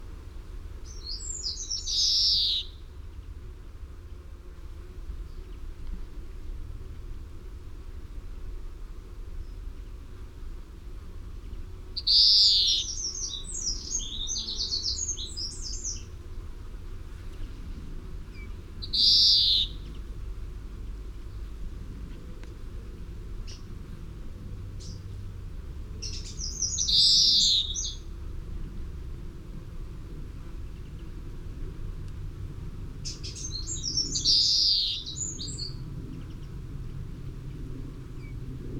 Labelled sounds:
European Greenfinch (Chloris chloris)
- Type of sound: call
- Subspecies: harrisoni
- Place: Ryedale District (near Helperthorpe), North Yorkshire, England, United Kingdom
- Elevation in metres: 80
- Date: 2007-08-03
- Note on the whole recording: Greenfinch call ... not filtered ... parabolic ... background noise ... recorded early morning